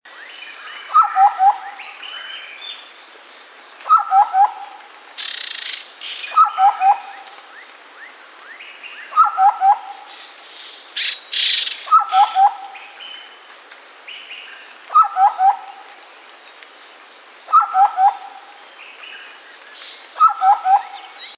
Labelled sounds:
Large Scimitar Babbler (Erythrogenys hypoleucos)
- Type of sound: song
- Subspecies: tickelli
- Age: adult
- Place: Phong Nha-Ke Bang National Park, Vietnam
- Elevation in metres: 130
- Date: 2023-03-08 07:00
- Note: Same as XC797871